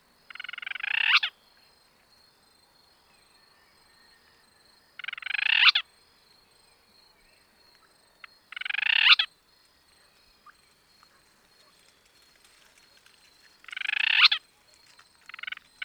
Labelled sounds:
White-throated Flycatcher (Empidonax albigularis)
- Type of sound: song